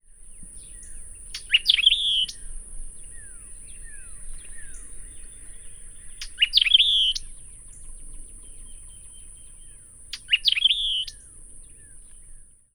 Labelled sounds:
White-eyed Vireo (Vireo griseus)
- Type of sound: song
- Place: Welder Wildlife Refuge, San Patricio County, Texas, United States
- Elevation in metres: 12
- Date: 2008-05-28 19:25